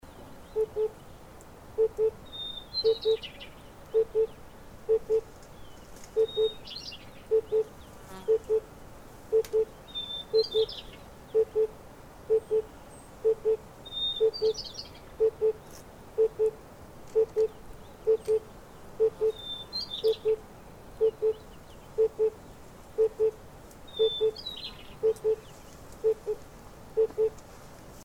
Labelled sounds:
Oriental Cuckoo (Cuculus optatus)
- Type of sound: song
- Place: Yushan National Park, Taiwan
- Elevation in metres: 2995
- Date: 2011-06-10 10:40
- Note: sighted, later with 2 other individuals